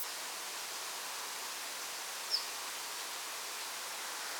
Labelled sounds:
Ortolan Bunting (Emberiza hortulana)
- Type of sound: flight call, nocturnal flight call
- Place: Arnhem, Arnhem, Gelderland, Netherlands
- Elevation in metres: 10
- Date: 2019-08-24 04:34